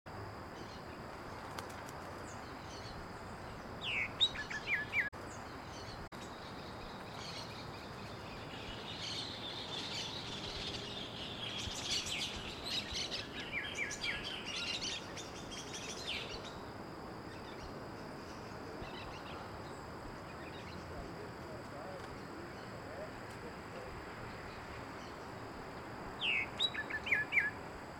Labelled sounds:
Blue-grey Saltator (Saltator coerulescens)
- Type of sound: call, song
- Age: adult
- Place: Foz do Iguaçu, Foz do Iguaçu, Paraná, Brazil
- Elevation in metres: 180
- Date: 2020-05-16 08:35